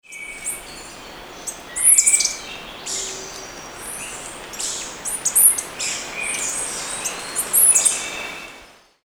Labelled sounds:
Common Bush Tanager (Chlorospingus flavopectus)
- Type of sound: call
- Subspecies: honduratius
- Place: Cusuco National Park, Honduras
- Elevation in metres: 1611
- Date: 2012-07-06 06:58